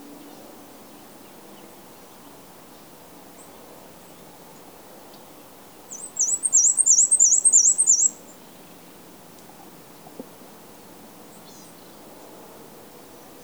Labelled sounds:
Black-and-white Warbler (Mniotilta varia)
- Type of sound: song